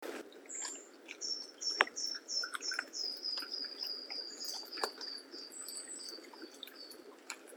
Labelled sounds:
Short-toed Treecreeper (Certhia brachydactyla)
- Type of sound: call
- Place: Augsburg, Siebentischwald, east of past Behringer Hof, Germany
- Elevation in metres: 500
- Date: 2017-08-16 06:30